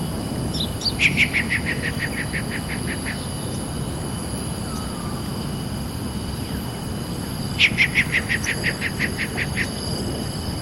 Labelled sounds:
Stork-billed Kingfisher (Pelargopsis capensis)
- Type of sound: call
- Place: Central Catchment Nature Reserve, Singapore
- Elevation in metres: 60
- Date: 2013-08-12 09:00